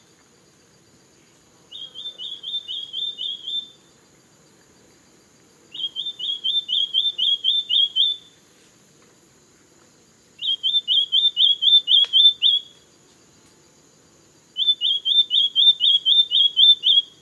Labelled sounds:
Olivaceous Greenlet (Hylophilus olivaceus)
- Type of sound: song
- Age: adult
- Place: Waqanki Lodge, Peru
- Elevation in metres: 1000
- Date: 2022-11-12 10:30